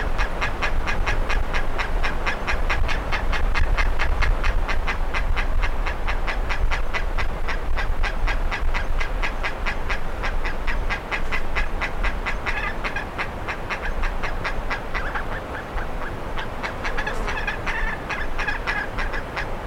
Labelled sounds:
Andean Guan (Penelope montagnii)
- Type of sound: call